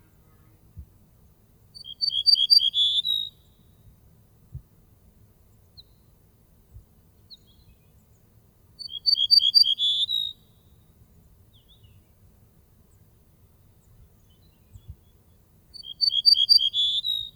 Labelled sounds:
Ortolan Bunting (Emberiza hortulana)
- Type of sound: song
- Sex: male
- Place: Alamut Valley, Iran
- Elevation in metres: 2800
- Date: 2020-06-03 08:00